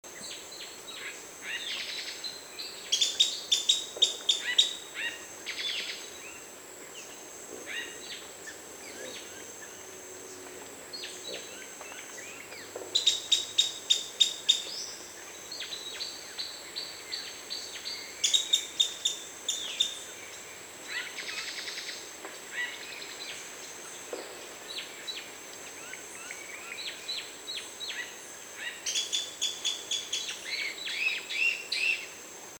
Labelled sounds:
Zimmer's Flatbill (Tolmomyias assimilis)
- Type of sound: call
- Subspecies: calamae
- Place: Guajará-Mirim, RO. c.20 km SE of Pakaas Palafitas Lodge, Brazil
- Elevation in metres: 130
- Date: 2003-03-28 09:15
- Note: Terra firme forest - individual recorded in XC97067, now after playback